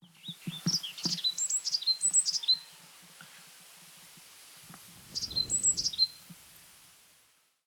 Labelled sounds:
African Blue Tit (Cyanistes teneriffae)
- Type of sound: song
- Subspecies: degener
- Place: Maxorata (near Betancuria), Las Palmas, Canarias, Spain
- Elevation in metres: 220
- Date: 2016-04-08 11:00